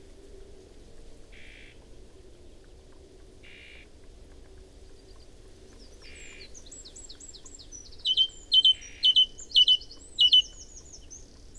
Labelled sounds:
Song Thrush (Turdus philomelos)
- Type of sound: song